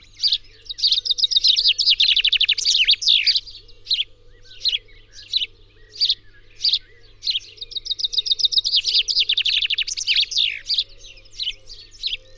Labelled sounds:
Common Chaffinch (Fringilla coelebs)
- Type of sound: song